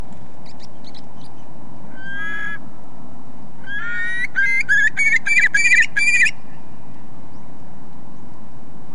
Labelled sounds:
Eurasian Curlew (Numenius arquata)
- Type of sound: song
- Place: Ballyvoge, Cork, County Cork, Ireland
- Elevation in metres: 50
- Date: 2021-10-28 02:00